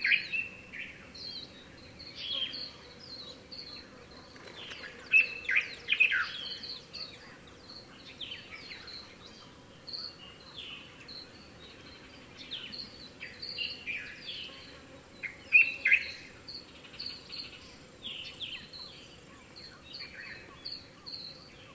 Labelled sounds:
White-spectacled Bulbul (Pycnonotus xanthopygos)
- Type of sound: song